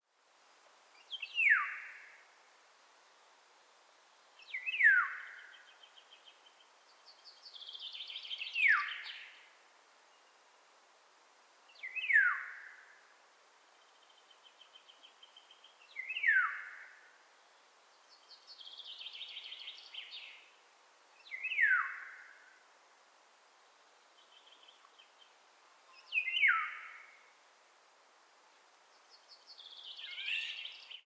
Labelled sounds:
Eurasian Golden Oriole (Oriolus oriolus)
- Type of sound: song
- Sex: male
- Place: Noteć Forest, Greater Poland Voivodeship, Poland
- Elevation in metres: 70
- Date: 2022-06-10 20:00
- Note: pine forest ~80 y (female on the end)